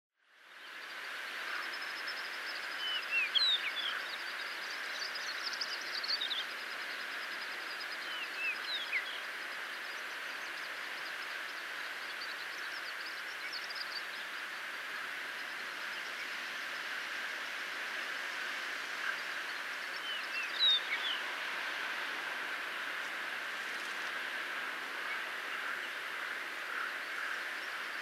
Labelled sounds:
Sentinel Rock Thrush (Monticola explorator)